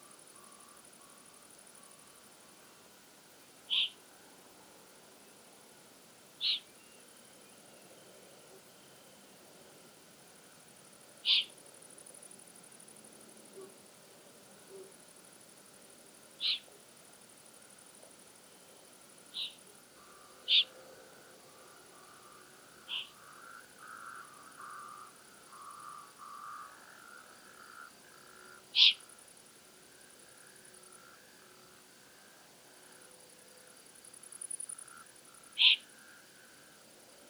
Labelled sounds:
Eurasian Eagle-Owl (Bubo bubo)